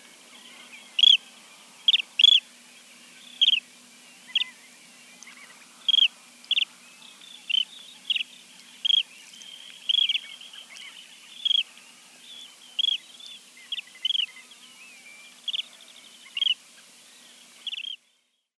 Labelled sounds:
Lesser Sand Plover (Charadrius mongolus)
- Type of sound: call